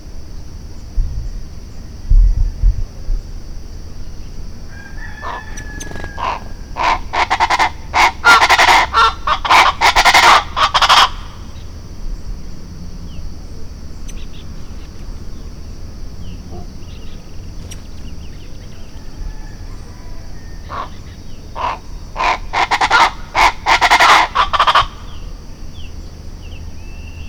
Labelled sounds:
Colombian Chachalaca (Ortalis columbiana)
- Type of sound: song